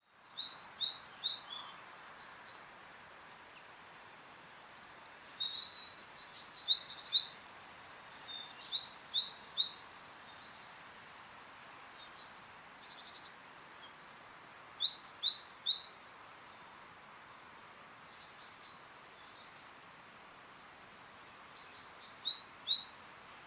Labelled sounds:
Coal Tit (Periparus ater)
- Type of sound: song
- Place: Estuário do Âncora, Caminha, Viana do Castelo, Portugal
- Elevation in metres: 0
- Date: 2024-04-06 12:46